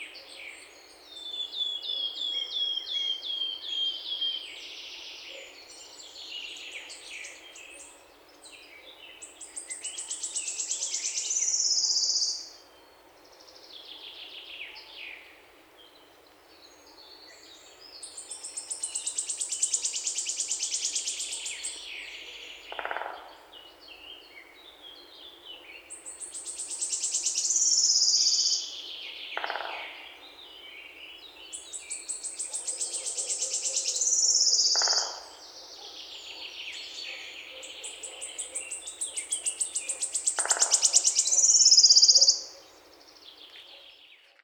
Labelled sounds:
Wood Warbler (Phylloscopus sibilatrix)
- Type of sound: song